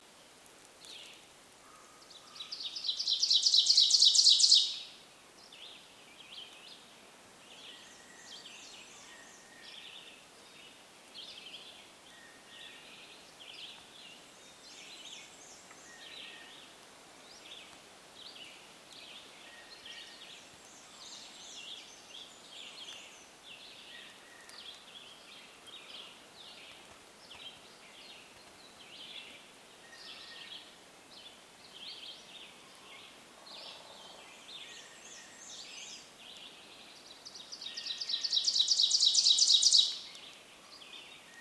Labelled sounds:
Ovenbird (Seiurus aurocapilla)
- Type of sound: song
- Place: Northfield, La Vallée-de-la-Gatineau, Québec, Canada
- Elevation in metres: 170
- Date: 2015-05-22 06:30
- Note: Sings at start and end of recording. On island in middle of lake. Mixed 2nd growth forest